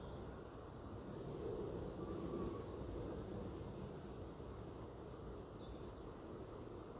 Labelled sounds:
Common Firecrest (Regulus ignicapilla)
- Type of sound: call
- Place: Stiens, Leeuwarden, Friesland, Netherlands
- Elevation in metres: 0
- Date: 2021-09-30 11:15
- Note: Samsung galaxy A40 recording with Saramonic smartmic